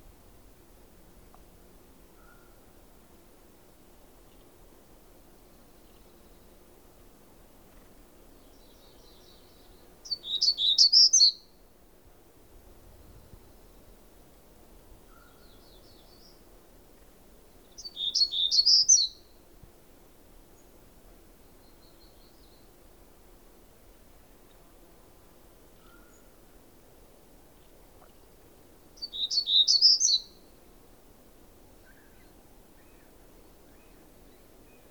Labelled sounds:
Black-throated Grey Warbler (Setophaga nigrescens)
- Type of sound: song